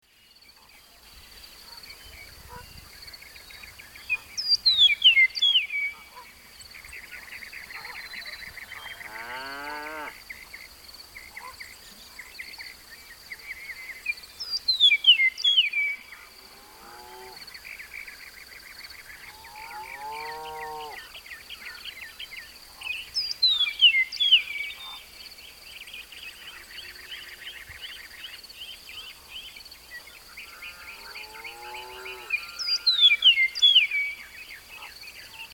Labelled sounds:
Eastern Meadowlark (Sturnella magna)
- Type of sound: song
- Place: New Mexico (near Logan), Harding County, New Mexico, United States
- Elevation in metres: 1200
- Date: 2017-06-09 07:30